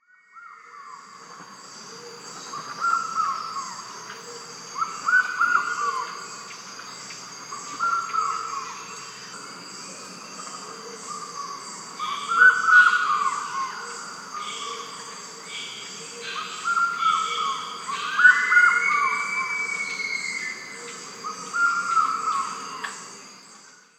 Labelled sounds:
Lilac Kingfisher (Cittura cyanotis)
- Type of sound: song
- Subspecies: cyanotis
- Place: Sulawesi: Tangkoko lowlands, Indonesia
- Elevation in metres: 30
- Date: 2018-05-04 05:00